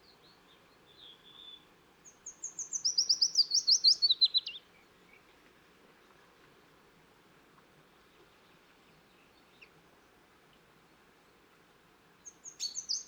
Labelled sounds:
Willow Warbler (Phylloscopus trochilus)
- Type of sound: song